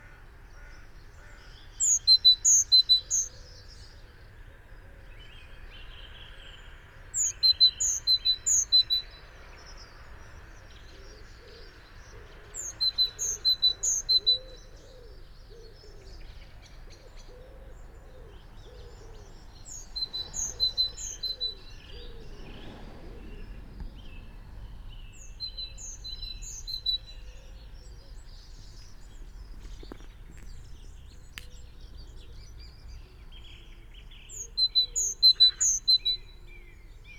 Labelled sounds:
Great Tit (Parus major)
- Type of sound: song